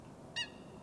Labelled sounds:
Eurasian Coot (Fulica atra)
- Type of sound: nocturnal flight call
- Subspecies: atra
- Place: IJsselstein, IJsselstein, Utrecht, Netherlands
- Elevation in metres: 0
- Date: 2020-06-11 02:00